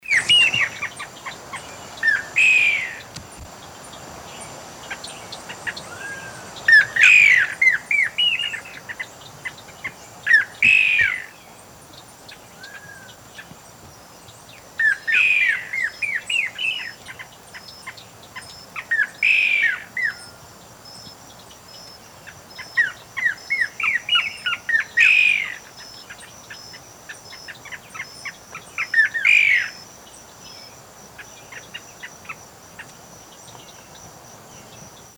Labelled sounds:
Riparian Antbird (Cercomacroides fuscicauda)
- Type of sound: song
- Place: Napo: Tena, Ecuador
- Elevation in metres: 500
- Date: 1996-08-28